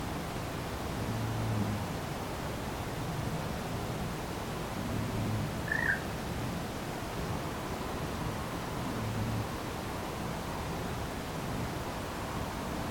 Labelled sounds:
Common Moorhen (Gallinula chloropus)
- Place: Great Britain (near Wimborne Minster), Dorset, England, United Kingdom
- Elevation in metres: 20
- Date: 2020-10-11 00:30
- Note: Think this is a Common Moorhen Call Gallinula chloropus though just a little unsure